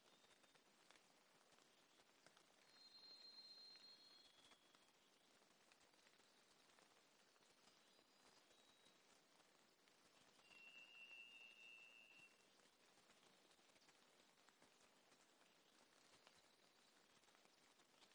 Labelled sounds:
Varied Thrush (Ixoreus naevius)
- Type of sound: song